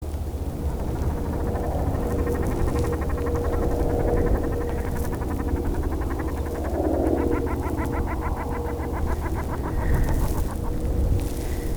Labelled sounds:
Common Shelduck (Tadorna tadorna)
- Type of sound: call
- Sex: male
- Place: Khromtau District, Aktobe, Kazakhstan
- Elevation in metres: 260
- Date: 2014-04-28 08:00